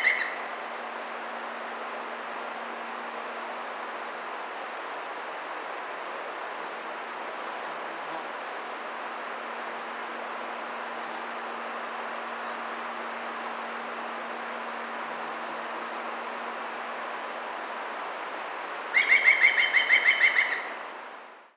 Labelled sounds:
Iberian Green Woodpecker (Picus sharpei)
- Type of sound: song